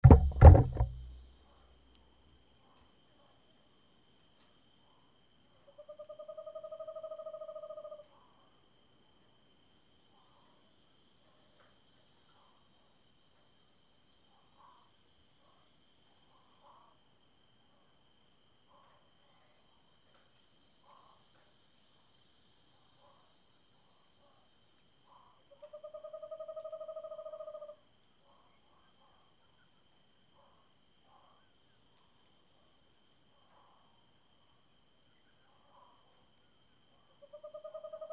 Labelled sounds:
Eastern Screech Owl (Megascops asio)
- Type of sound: call
- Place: Kickapoo Cavern State Park, Texas, United States
- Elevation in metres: 550
- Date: 2016-04-14 22:00
- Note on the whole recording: Raw recording. Bird perched in an oak tree at a distance of 25 feet. Bird was seen but not well. Eastern or Western Screech Owl? I'm thinking Eastern